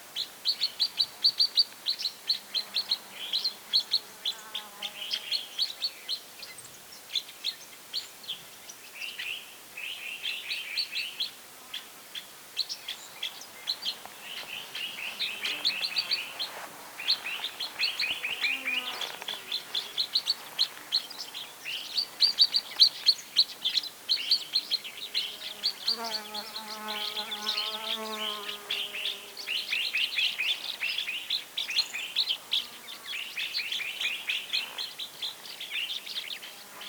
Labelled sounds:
Eastern Rock Nuthatch (Sitta tephronota)
- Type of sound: call